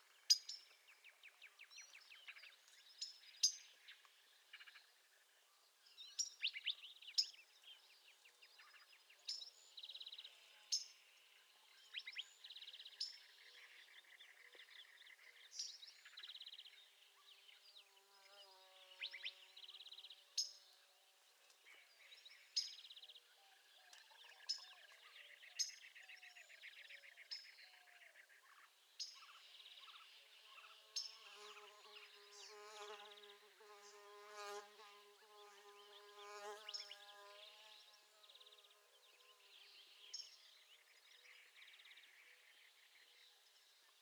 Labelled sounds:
Curve-billed Thrasher (Toxostoma curvirostre)
- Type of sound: call